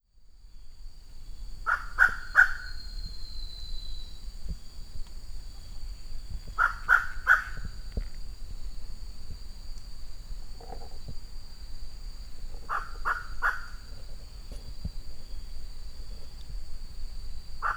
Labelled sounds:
Mountain Peacock-Pheasant (Polyplectron inopinatum)
- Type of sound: call
- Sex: male
- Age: adult
- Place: Japanese garden. Bukit Tinggi, Pahang, Malaysia
- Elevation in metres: 1000
- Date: 2022-12-17 08:30
- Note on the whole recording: Male calling from log, observed at close range. Had been calling for c20s before recording started. May have been reacting to a small squirrel on the same log at the same time